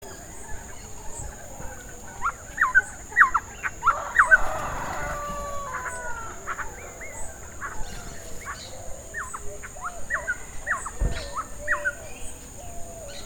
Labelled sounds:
Rufous-backed Wren (Campylorhynchus capistratus)
- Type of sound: song
- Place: Chomes, Puntarenas, Costa Rica
- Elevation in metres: 0
- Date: 2017-01-24 08:00